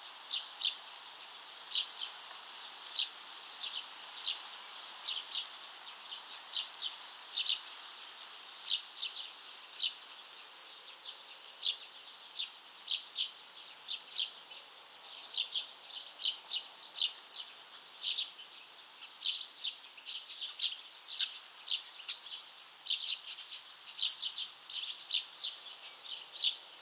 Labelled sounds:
Eurasian Tree Sparrow (Passer montanus)